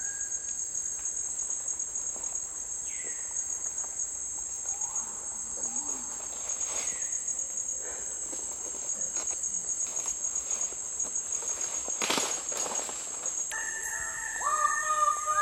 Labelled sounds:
Greater Bird-of-paradise (Paradisaea apoda)
- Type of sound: song